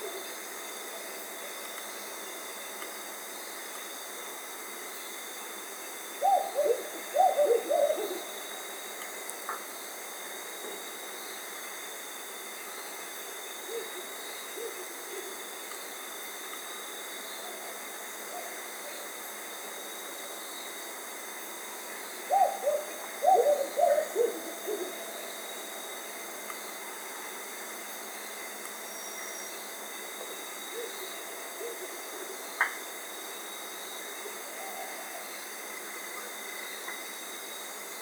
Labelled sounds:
African Wood Owl (Strix woodfordii)